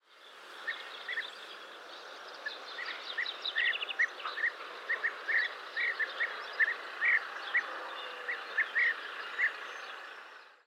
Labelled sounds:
European Bee-eater (Merops apiaster)
- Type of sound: flight call
- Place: Arrondissement de la Flèche (near Vaas), Sarthe, Pays de la Loire, France
- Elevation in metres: 40
- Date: 2021-06-11 10:00